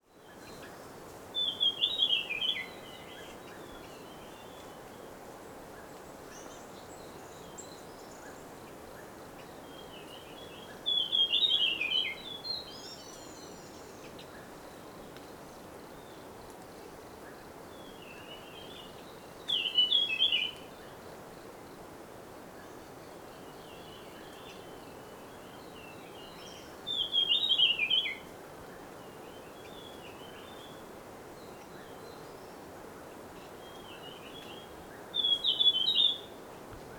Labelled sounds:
Dusky Fulvetta (Schoeniparus brunneus)
- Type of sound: song
- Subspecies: brunnea
- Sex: male
- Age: adult
- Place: Taiwan, Hualien County, Taiwan Province
- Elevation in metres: 850
- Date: 2013-04-16 08:00